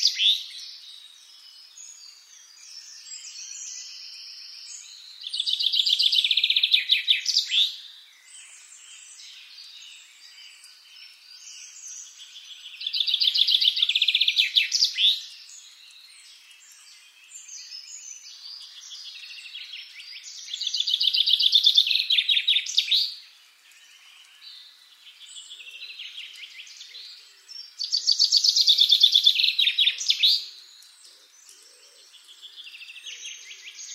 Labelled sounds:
Common Chaffinch (Fringilla coelebs)
- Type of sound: song